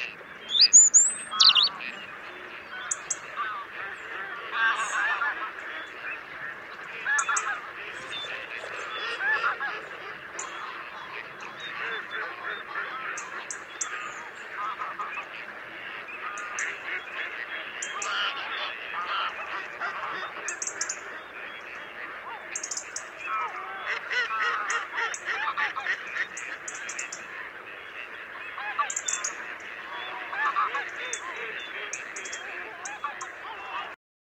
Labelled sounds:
European Robin (Erithacus rubecula)